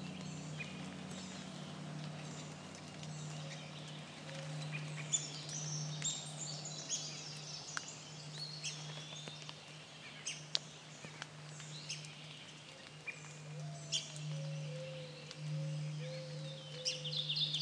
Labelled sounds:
Red-cockaded Woodpecker (Leuconotopicus borealis)
- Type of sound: call
- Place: Starkville, Noxubee County, Mississippi, United States
- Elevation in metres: 90
- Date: 2015-04-25 07:00
- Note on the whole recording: Seen and heard on Woodpecker Trail